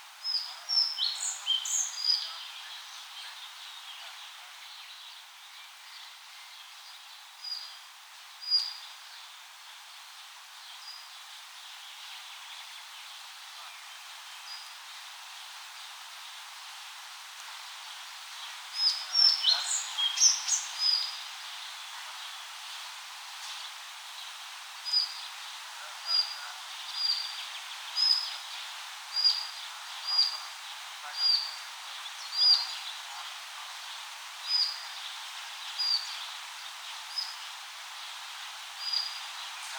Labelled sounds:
Collared Flycatcher (Ficedula albicollis)
- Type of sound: song